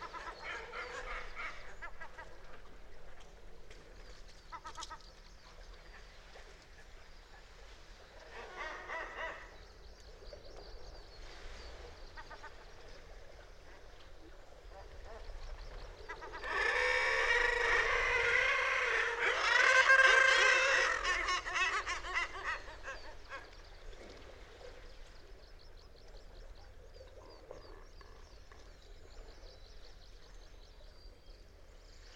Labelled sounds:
Common Murre (Uria aalge)
- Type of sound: call